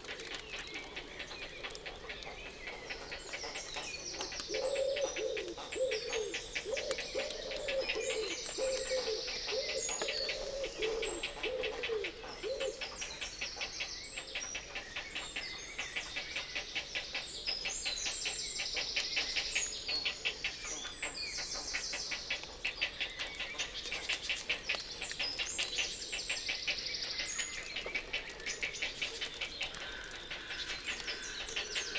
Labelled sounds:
Grey Heron (Ardea cinerea)